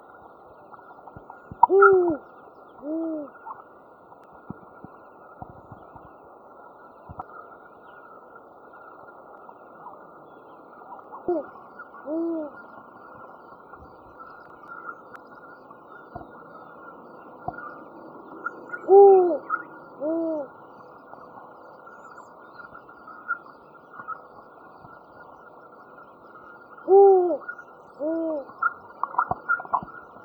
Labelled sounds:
Spotted Eagle-Owl (Bubo africanus)
- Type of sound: call
- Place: Lichtenburg, Ngaka Modiri Molema, North West, South Africa
- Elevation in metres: 1500
- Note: Wind noise removed